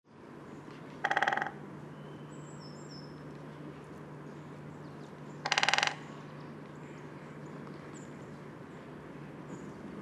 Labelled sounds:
Great Spotted Woodpecker (Dendrocopos major)
- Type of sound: drumming
- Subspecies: pinetorum
- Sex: female
- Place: Pruszków, pruszkowski, mazowieckie, Poland
- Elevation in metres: 100
- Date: 2015-01-16 14:00